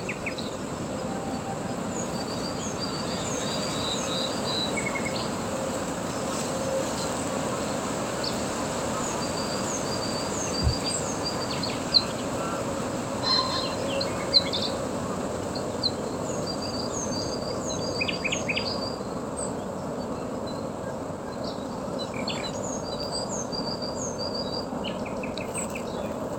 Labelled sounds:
Common Nightingale (Luscinia megarhynchos)
- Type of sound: song